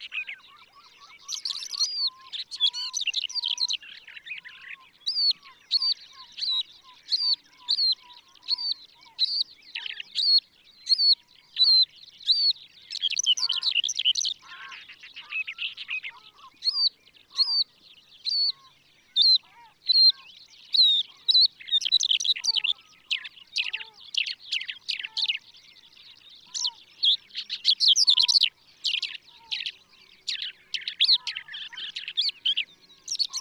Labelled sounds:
Asian Short-toed Lark (Alaudala cheleensis)
- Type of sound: call